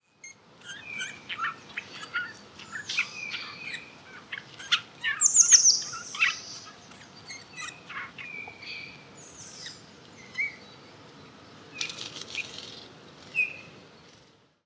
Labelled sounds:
Eurasian Bullfinch (Pyrrhula pyrrhula)
- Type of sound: song
- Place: Baggböle, Umeå, Västerbottens län, Sweden
- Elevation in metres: 10
- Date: 2024-02-11 08:30